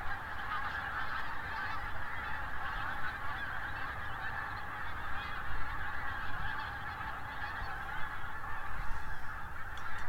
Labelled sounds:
Pink-footed Goose (Anser brachyrhynchus)
- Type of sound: flight call